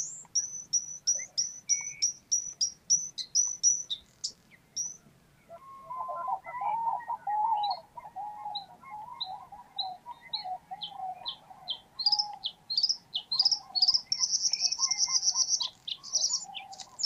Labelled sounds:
Bluethroat (Luscinia svecica)
- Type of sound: song